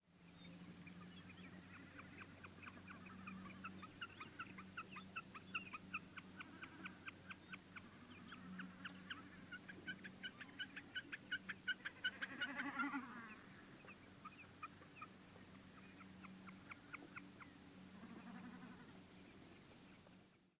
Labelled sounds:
Common Snipe (Gallinago gallinago)
- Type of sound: call, flight call, song
- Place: Lawki Swamp, Biebrza NP, Gm. Trzcianne, moniecki, podlaskie, Poland
- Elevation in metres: 100
- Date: 2020-06-24 06:45